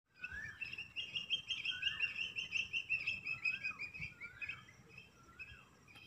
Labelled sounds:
Indian Stone-curlew (Burhinus indicus)
- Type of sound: aberrant, call
- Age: adult
- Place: Jodhpur, Jodhpur, Rajasthan, India
- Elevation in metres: 240